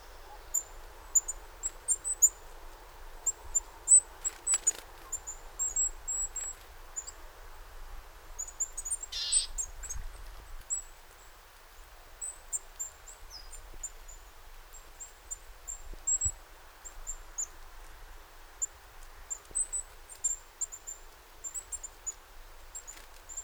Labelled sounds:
Coal Tit (Periparus ater)
- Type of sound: call